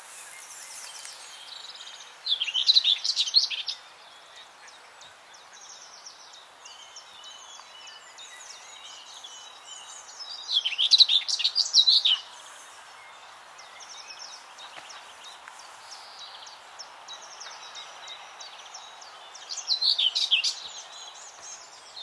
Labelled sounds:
Common Whitethroat (Curruca communis)
- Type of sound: flight call, song
- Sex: male
- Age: adult
- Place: Papercourt Lake (near Ripley), Surrey, England, United Kingdom
- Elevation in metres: 20
- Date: 2022-04-30 09:00
- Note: Edited in Audacity - high-pass-filter and normalised -3 decibels flight calls from tall bush surrounded by grass and small scrub with bramble